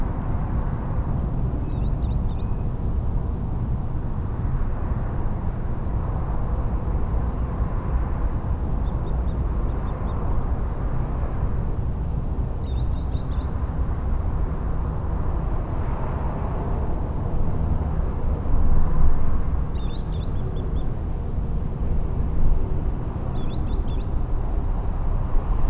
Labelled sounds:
Green Sandpiper (Tringa ochropus)
- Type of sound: nocturnal flight call
- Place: Fléron, Liège, Wallonie, Belgium
- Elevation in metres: 200
- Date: 2023-07-18 04:13